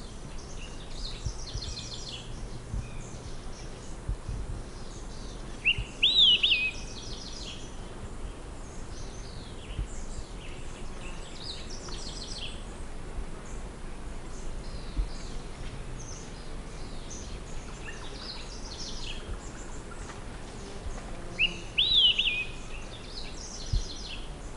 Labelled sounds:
Olive-sided Flycatcher (Contopus cooperi)
- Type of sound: song